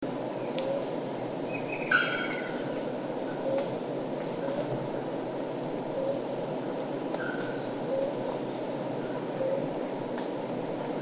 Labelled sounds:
Blue Ground Dove (Claravis pretiosa)
- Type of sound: song
- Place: Sucupira - Santa Cruz Cabrália, Bahia, Brazil
- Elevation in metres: 80
- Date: 2015-09-25 07:00
- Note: FCF01516 - Fonoteca Casa da Floresta